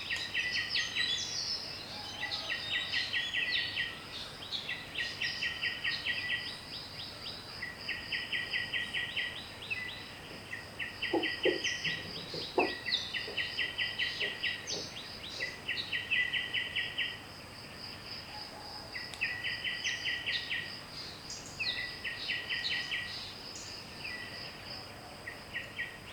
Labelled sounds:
Pin-striped Tit-Babbler (Mixornis gularis)
- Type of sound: song